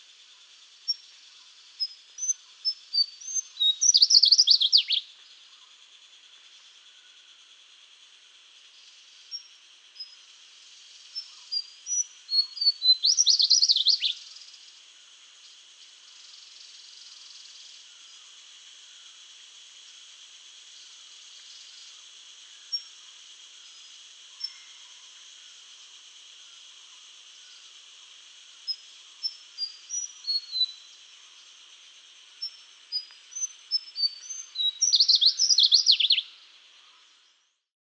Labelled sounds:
Slaty-bellied Tesia (Tesia olivea)
- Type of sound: song